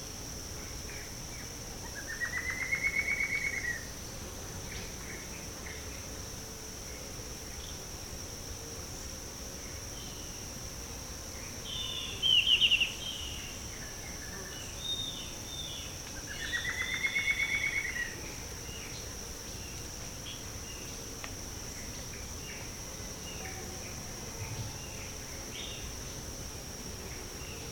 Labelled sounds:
Rusty-breasted Antpitta (Grallaricula ferrugineipectus)